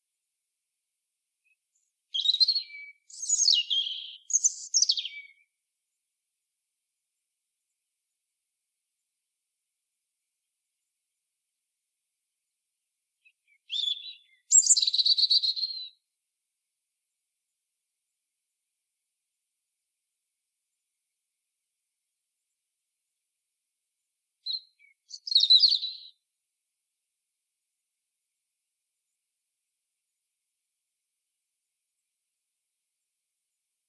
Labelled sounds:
European Robin (Erithacus rubecula)
- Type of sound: song